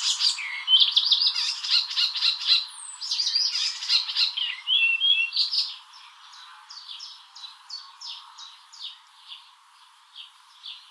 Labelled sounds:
Icterine Warbler (Hippolais icterina)
- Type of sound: song